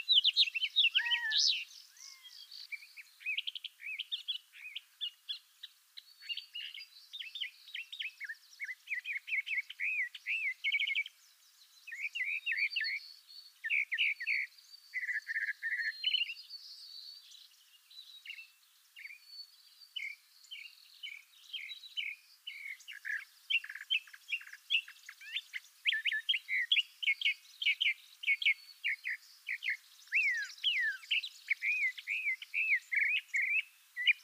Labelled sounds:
Northern Mockingbird (Mimus polyglottos)
- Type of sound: song